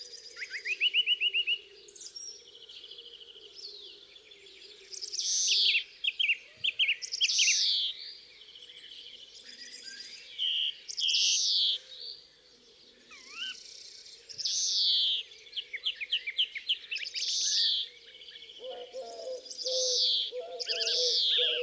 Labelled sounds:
European Greenfinch (Chloris chloris)